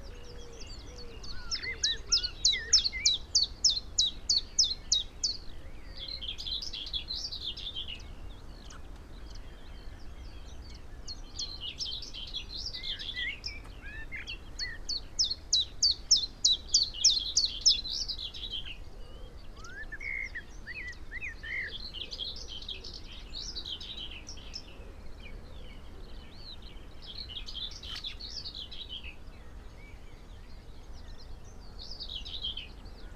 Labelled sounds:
Common Chiffchaff (Phylloscopus collybita)